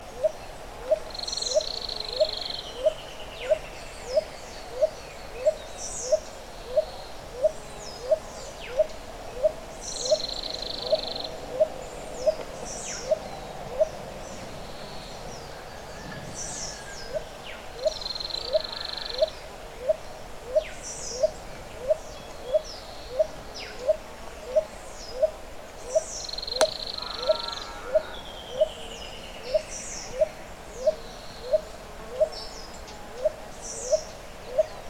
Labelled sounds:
Plain-breasted Ground Dove (Columbina minuta)
- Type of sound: song
- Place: Dry forest W of El Palmar, Bolivar, Venezuela
- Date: 2003-08-05 08:00
- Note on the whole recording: ID certainty 100%. (Archiv. tape 176 side A track 22 seq. A)